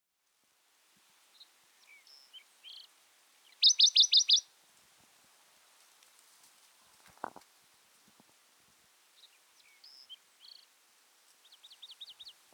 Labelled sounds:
Dusky Warbler (Phylloscopus fuscatus)
- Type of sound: song
- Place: Muraviovka Park, Russian Federation
- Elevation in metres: 120
- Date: 2016-05-21 05:00